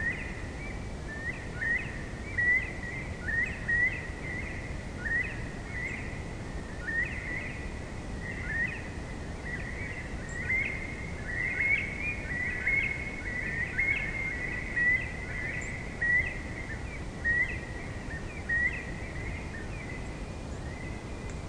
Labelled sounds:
Northern Bobwhite (Colinus virginianus)
- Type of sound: call